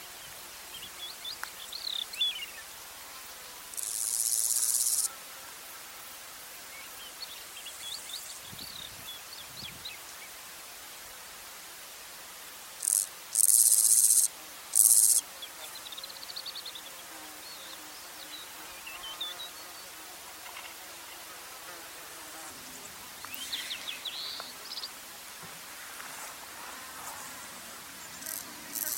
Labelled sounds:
Thekla's Lark (Galerida theklae)
- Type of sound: song